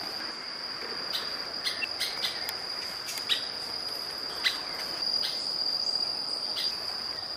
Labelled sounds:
White-eyed Foliage-gleaner (Automolus leucophthalmus)
- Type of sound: call
- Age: adult
- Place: PN Iguacu, Parana state, Brazil
- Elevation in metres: 220
- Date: 2023-11-21 6:30
- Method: in the hand